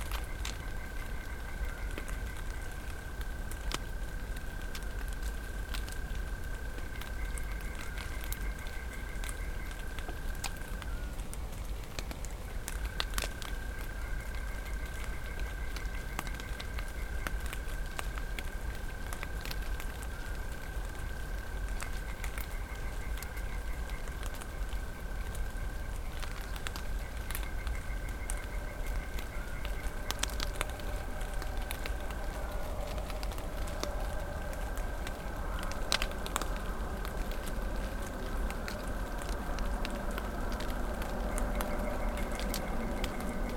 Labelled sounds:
Eurasian Scops Owl (Otus scops)
- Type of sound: song